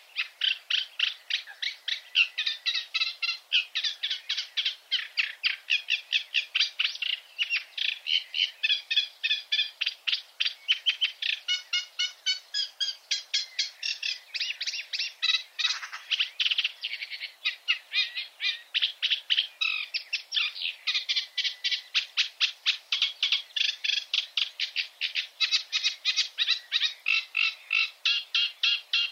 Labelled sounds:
Eurasian Reed Warbler (Acrocephalus scirpaceus)
- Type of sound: song